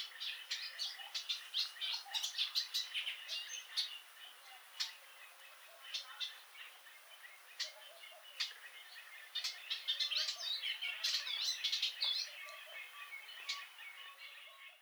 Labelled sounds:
Western Olivaceous Warbler (Iduna opaca)
- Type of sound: song